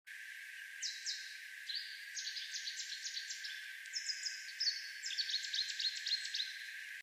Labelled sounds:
Cetti's Warbler (Cettia cetti)
- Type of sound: song
- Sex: male
- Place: parque del alamillo, sevilla, andalucía, Spain
- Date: 2015-10-06
- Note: En este parque se ha aprovechado el curso del cercano río Guadalquivir para hacer dos lagunas con su vegetación acuática y además se utiliza casi exclusivamente vegetación autóptona. Por este motivo y por la cercanía al curso fluvial la diversidad de aves es grande